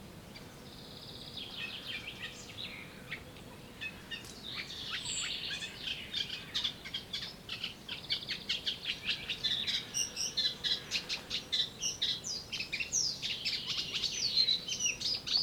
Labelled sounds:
Eurasian Reed Warbler (Acrocephalus scirpaceus)
- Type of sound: imitation, song
- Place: Berlin, Berlin, Germany
- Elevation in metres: 30
- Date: 2020-06-09 09:01
- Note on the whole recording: the same bird as XC567616